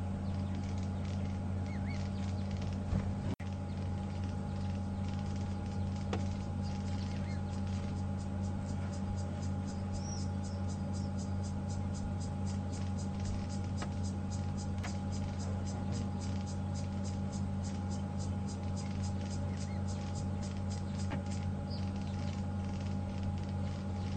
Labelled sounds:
White-crested Helmetshrike (Prionops plumatus)
- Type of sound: call